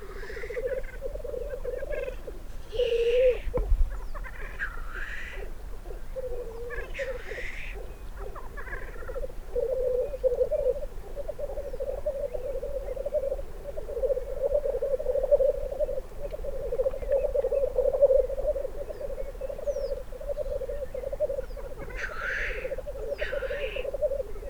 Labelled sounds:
Black Grouse (Lyrurus tetrix)